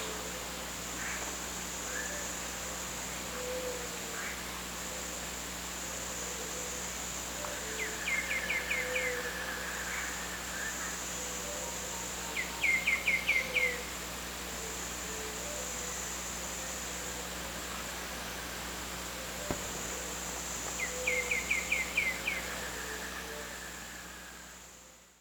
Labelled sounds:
White-winged Becard (Pachyramphus polychopterus)
- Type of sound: song